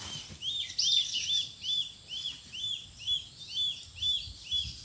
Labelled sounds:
Comb-crested Jacana (Irediparra gallinacea)
- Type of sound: call
- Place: Fogg Dam, Litchfield Municipality, Northern Territory, Australia
- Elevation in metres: 10
- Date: 2022-02-12 08:47